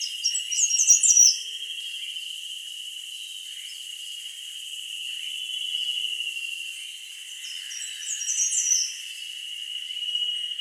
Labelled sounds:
White-lored Warbler (Myiothlypis conspicillata)
- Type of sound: song